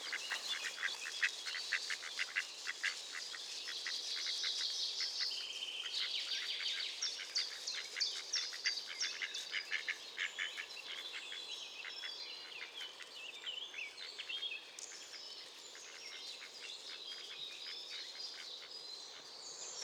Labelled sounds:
Mallard (Anas platyrhynchos)
- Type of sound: call
- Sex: male
- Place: Davron, Yvelines, Île-de-France, France
- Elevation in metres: 110
- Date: 2020-04-26 07:00